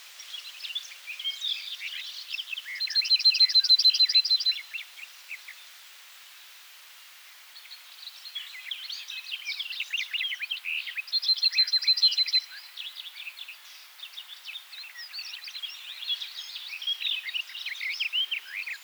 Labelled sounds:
Cirl Bunting (Emberiza cirlus)
- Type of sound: song